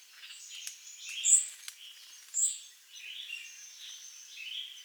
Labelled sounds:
Japanese Thrush (Turdus cardis)
- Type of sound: flight call
- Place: Pak Sha O, Sai Kung District, New Territories, Hong Kong, China
- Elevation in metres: 70
- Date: 2021-11-28 10:00